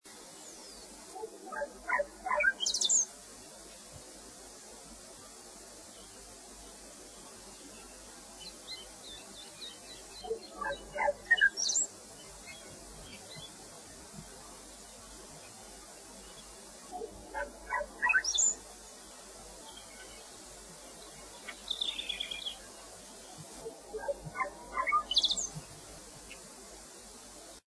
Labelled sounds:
Shiny Cowbird (Molothrus bonariensis)
- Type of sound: song
- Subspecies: bonariensis
- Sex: male
- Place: Las Juntas, Ambato, Catamarca, Argentina
- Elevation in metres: 1600
- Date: 2005-10-29 07:30
- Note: Songs of a perched male cowbird near a cattle corral